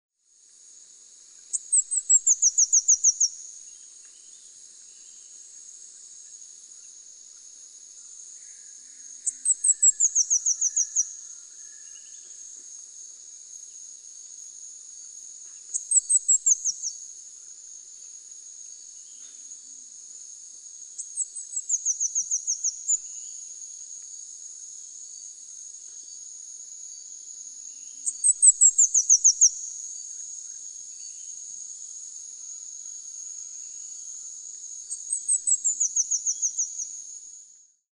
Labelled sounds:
Orange-bellied Flowerpecker (Dicaeum trigonostigma)
- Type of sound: song
- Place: Kawag Danum, Sabah, Borneo, Malaysia
- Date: 2017-02-14 17:45